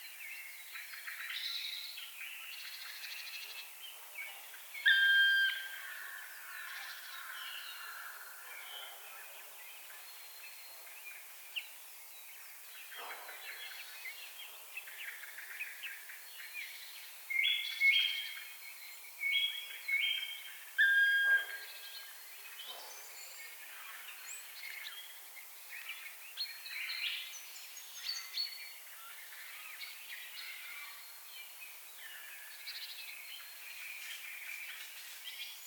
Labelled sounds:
Black Woodpecker (Dryocopus martius)